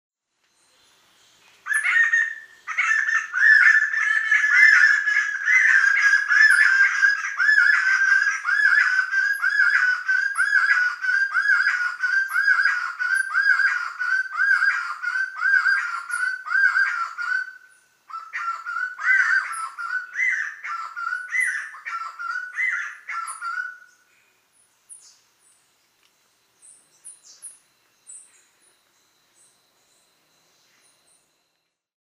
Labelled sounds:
Black-fronted Wood Quail (Odontophorus atrifrons)
- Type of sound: Song
- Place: San Antonio area, Perija, Cesar, Colombia
- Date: 2021-11-11 17:30
- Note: Song duet